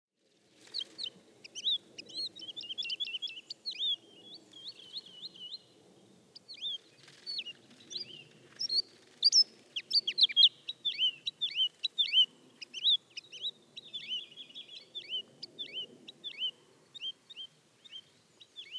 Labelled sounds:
Woodlark (Lullula arborea)
- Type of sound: call, song
- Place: Cordes-sur-Ciel, Tarn, Occitanie, France
- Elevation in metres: 280
- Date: 2024-03-10 12:15
- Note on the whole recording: 2-3 birds fighting. High-pass filtered. mixpre3 + 53cm MS parabolic mic